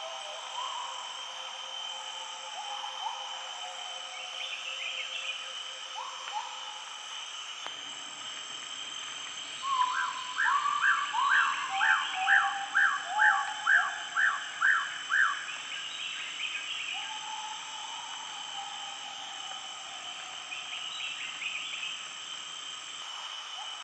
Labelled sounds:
Greater Racket-tailed Drongo (Dicrurus paradiseus)
- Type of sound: song